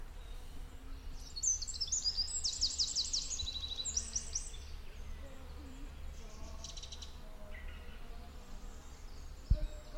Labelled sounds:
Eurasian Wren (Troglodytes troglodytes)
- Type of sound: call, song
- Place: Belgrad Ormanı, Istanbul, Turkey
- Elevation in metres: 120
- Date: 2013-04-12 11:00
- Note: This is my first recording with the expert from Ecuador Manuel Sanchez